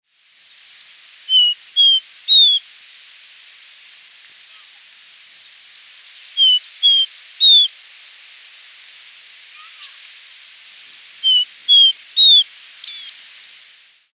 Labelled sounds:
Dark-throated Seedeater (Sporophila ruficollis)
- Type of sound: song
- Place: El Queguayar, Paysandu, Uruguay
- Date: 2003-11-14